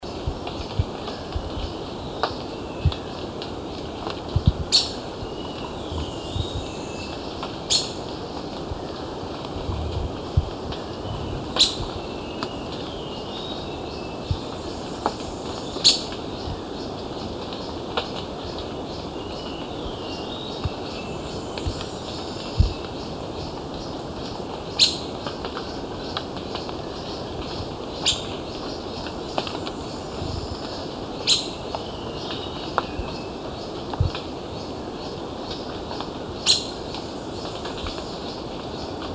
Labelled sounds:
Chestnut-crowned Gnateater (Conopophaga castaneiceps)
- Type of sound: call
- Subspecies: chapmani
- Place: Morona-Santiago: w-slope Cord. de Cutucú, Ecuador
- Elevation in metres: 1305
- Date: 2002-08-21 06:25